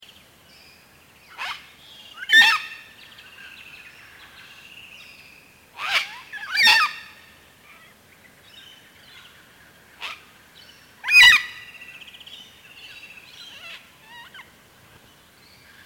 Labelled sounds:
Sulphur-crested Cockatoo (Cacatua galerita)
- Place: Plenty, Nillumbik Shire, Victoria, Australia
- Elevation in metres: 110
- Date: 2021-09-29 12:45